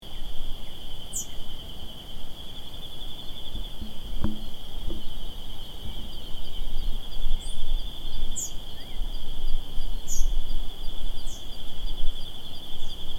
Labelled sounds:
Black-capped Tanager (Stilpnia heinei)
- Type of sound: call
- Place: Heliconia, Antioquia, Colombia
- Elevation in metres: 1700
- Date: 2017-06-29 06:00
- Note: Male seen on forest edge of montane forest perched in a isolated branch at canopy. Recording distance was 15 meters